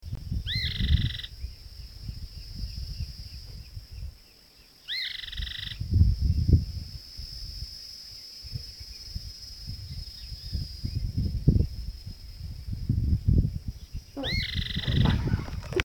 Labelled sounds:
Cliff Flycatcher (Hirundinea ferruginea)
- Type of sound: song
- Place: Pão de Açúcar, Alagoas, Brazil
- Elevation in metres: 90
- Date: 2013-03-09 08:30